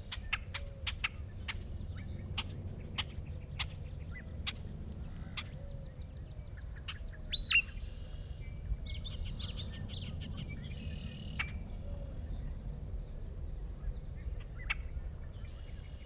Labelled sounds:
Great-tailed Grackle (Quiscalus mexicanus)
- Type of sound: call